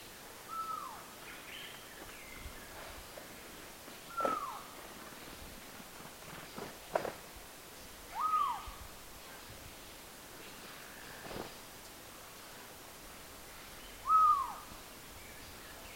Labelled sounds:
Bar-tailed Trogon (Apaloderma vittatum)
- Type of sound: call
- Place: Dibililo camp, Mafwemiro forest, Mpwapwa, Dodoma Region, Tanzania
- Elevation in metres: 1972
- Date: 2019-06-06 17:52